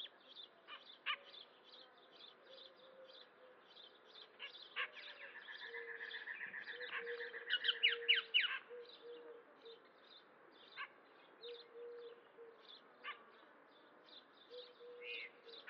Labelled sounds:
Eurasian Collared Dove (Streptopelia decaocto)